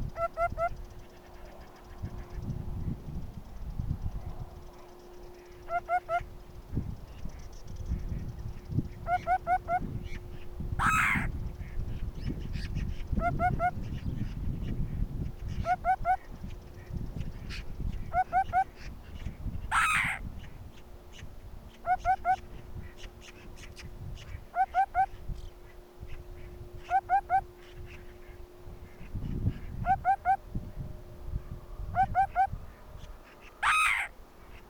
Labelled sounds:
Eurasian Hoopoe (Upupa epops)